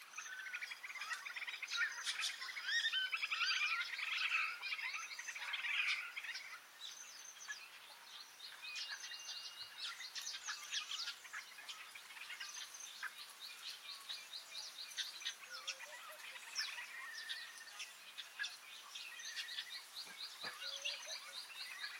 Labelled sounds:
Black Crake (Zapornia flavirostra)
- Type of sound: call
- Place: Technopôle, Dakar, Senegal
- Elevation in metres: 0
- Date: 2016-06-18 08:30